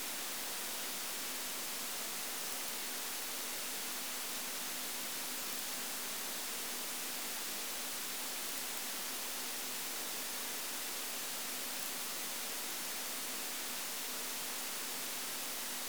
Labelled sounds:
Italian Ornate Bush-cricket (Metaplastes pulchripennis)
- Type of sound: calling song